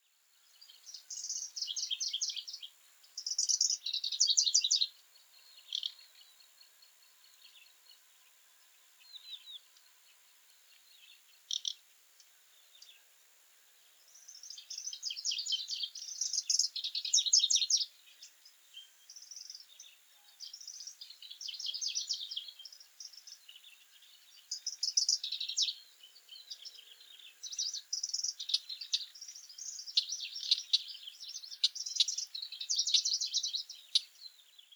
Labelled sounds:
Pallas's Grasshopper Warbler (Helopsaltes certhiola)
- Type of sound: song
- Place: Nong Khamsen wetland, Vientiane Prefecture, Laos
- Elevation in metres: 170
- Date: 2022-02-23 07:15
- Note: The repeated "chack" calls may be from Oriental Reed Warbler, also present and seen while recording this cut